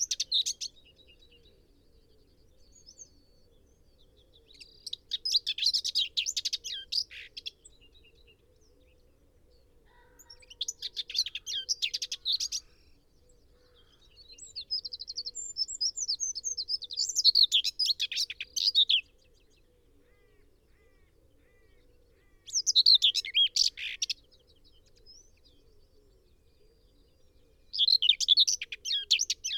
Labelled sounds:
Common Whitethroat (Curruca communis)
- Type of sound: song